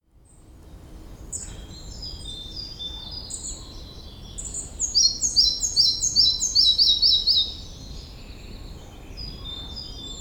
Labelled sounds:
Red-breasted Flycatcher (Ficedula parva)
- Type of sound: call, song
- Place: Kaitalahti, Espoo, Uusimaa, Finland
- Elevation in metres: 10
- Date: 2014-05-20 10:30